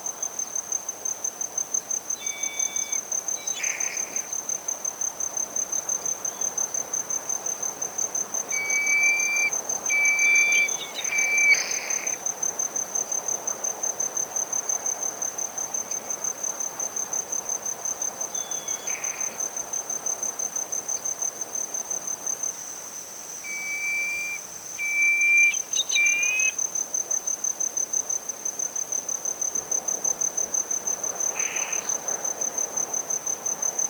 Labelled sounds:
Whistling Heron (Syrigma sibilatrix)